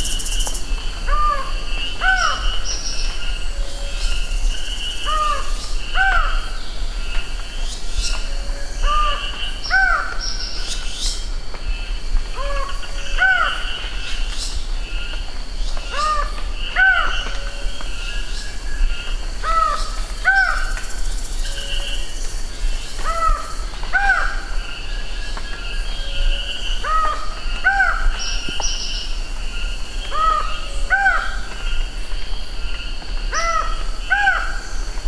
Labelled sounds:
Lined Forest Falcon (Micrastur gilvicollis)
- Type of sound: song